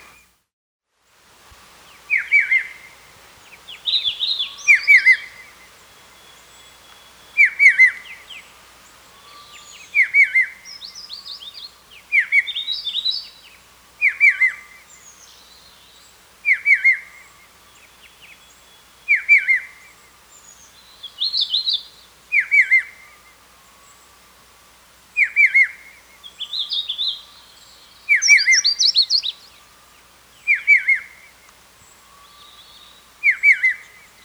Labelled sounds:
Black-headed Shrike-babbler (Pteruthius rufiventer)
- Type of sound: song